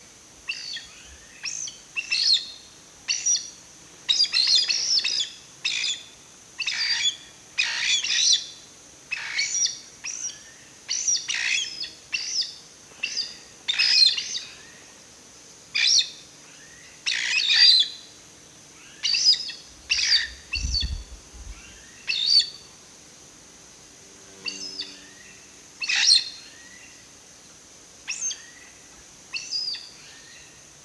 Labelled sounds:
Chestnut-eared Aracari (Pteroglossus castanotis)
- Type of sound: call